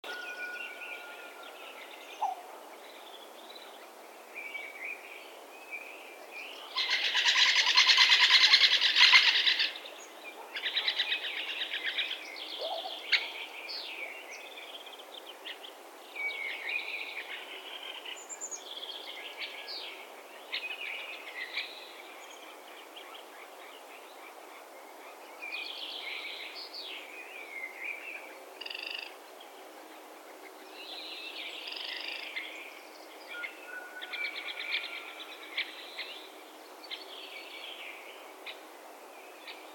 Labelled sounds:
Great Spotted Woodpecker (Dendrocopos major)
- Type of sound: alarm call, call, drumming
- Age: juvenile
- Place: Siebentischwald, Augsburg, Bavarian Swabia, Bavaria -rewe.tassi 1, Germany
- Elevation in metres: 500
- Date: 2016-03-20 08:30
- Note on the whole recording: in mixed forest -- sound was trapped -(habi-2-IN) ... Great Spotted Woodpecker: 0:07+2:55+4:30+8:09 is antagonistis call ---- 0:27-0:41 + 0:43 is begging call Pulli --- ... at 6:08-6:18 min. is faint to hear "soft call" [[[ interacting!!?? or {perhaps excitement call-conflict?} ]